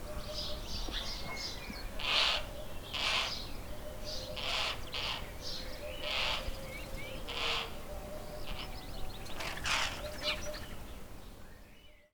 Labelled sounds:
Common Starling (Sturnus vulgaris)
- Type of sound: call
- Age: adult
- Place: Arrondissement de Fontenay-le-Comte (near Benet), Vendée, Pays de la Loire, France
- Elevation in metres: 20
- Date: 2022-06-11 15:30